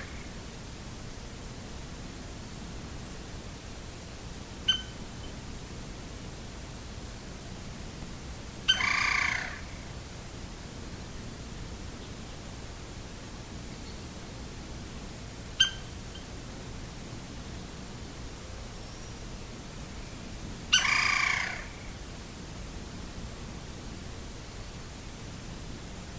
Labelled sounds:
Lineated Woodpecker (Dryocopus lineatus)